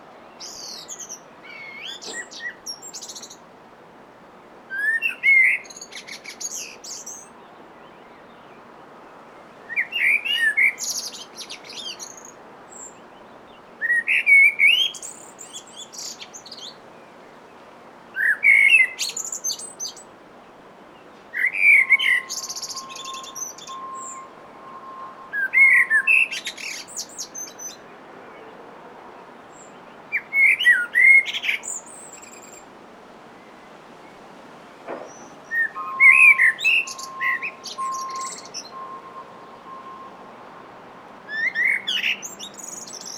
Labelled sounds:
Common Blackbird (Turdus merula)
- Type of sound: song